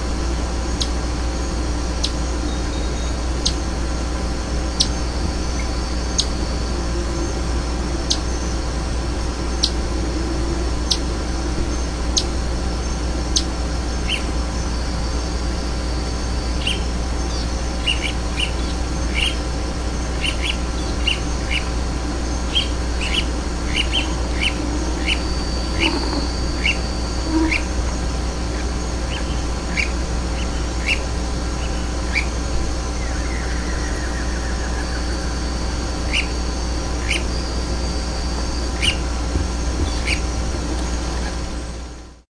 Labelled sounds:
Ladder-tailed Nightjar (Hydropsalis climacocerca)